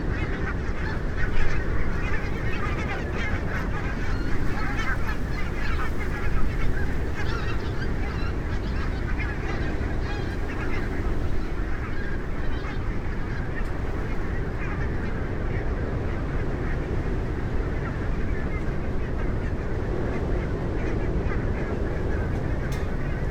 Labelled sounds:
Barnacle Goose (Branta leucopsis)